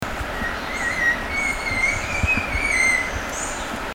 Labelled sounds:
Blue-bellied Parrot (Triclaria malachitacea)
- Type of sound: song
- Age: adult
- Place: Caraguatatuba, Caraguatatuba, São Paulo, Brazil
- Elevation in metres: 70
- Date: 2022-06-12 16:30